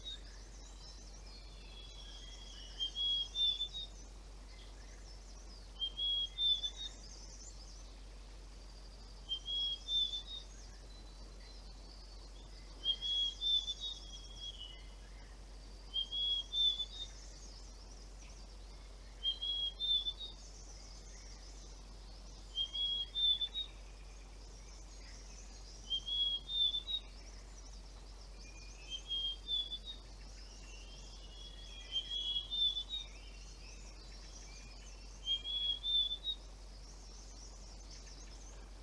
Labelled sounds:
Large Niltava (Niltava grandis)
- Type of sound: song